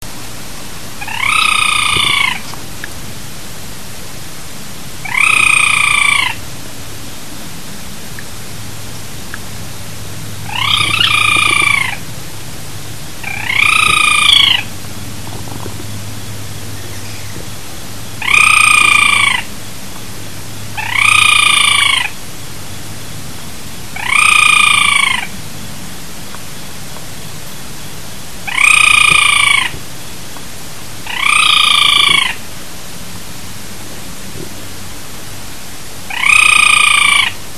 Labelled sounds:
Pale-bellied Tapaculo (Scytalopus griseicollis)
- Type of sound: scolds
- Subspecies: gilesi
- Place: Alto Cantagallos, San Vicente, Yariguies, Santander, 06°49N, 73°22, Colombia
- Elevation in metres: 2500
- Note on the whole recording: ref: Donegan, T.M. & Avendaño-C., J.E. 2008. Notes on Tapaculos (Passeriformes: Rhinocryptidae) of the Eastern Andes of Colombia and Venezuelan Andes, with a new subspecies of Scytalopus griseicollis from Colombia. Ornitología Colombiana 6: 24-65